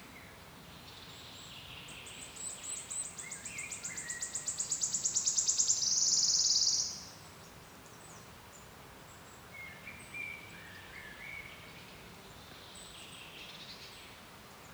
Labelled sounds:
Wood Warbler (Phylloscopus sibilatrix)
- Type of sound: song